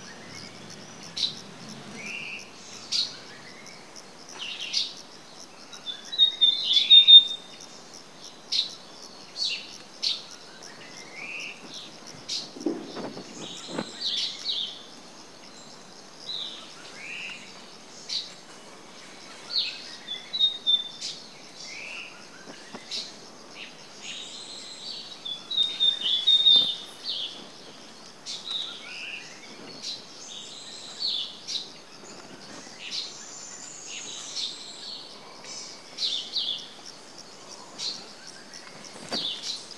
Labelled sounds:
Grey-and-gold Warbler (Myiothlypis fraseri)